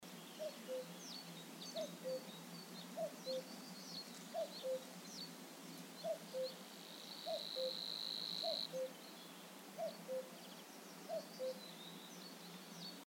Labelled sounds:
Common Cuckoo (Cuculus canorus)
- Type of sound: song
- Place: Ammersee-Ammer River mouth trails, Oberbayern, Bayern, Germany
- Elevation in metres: 550
- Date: 2017-05-13 12:00
- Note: Editing: High-pass filter, cutoff frequency 0.1kHz, no amplification. Equipment: Olympus WS-822 digital recorder with Audio-technica ATR 6550 shotgun